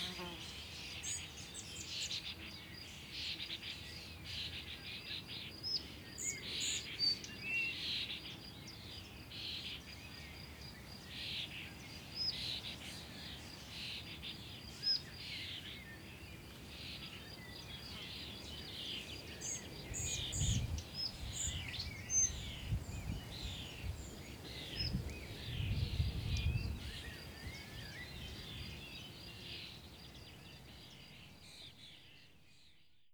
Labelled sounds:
Collared Flycatcher (Ficedula albicollis)